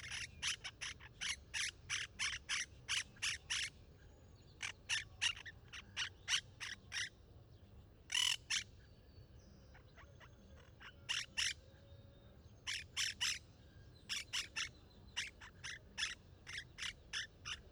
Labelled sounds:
Monk Parakeet (Myiopsitta monachus)
- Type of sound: call